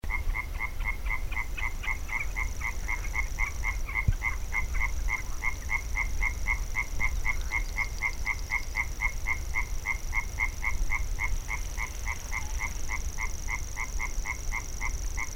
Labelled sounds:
Great Snipe (Gallinago media)
- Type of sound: song
- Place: Polder Bentzin, Peenetal, Mecklenburg-Vorpommern, Germany
- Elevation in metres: 0
- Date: 2017-05-14 22:06